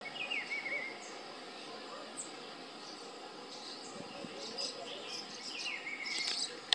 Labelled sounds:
Black-billed Peppershrike (Cyclarhis nigrirostris)
- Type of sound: song
- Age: adult
- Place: Dagua, Valle del Cauca, Colombia
- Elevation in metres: 1600
- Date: 2021-07-04 17:30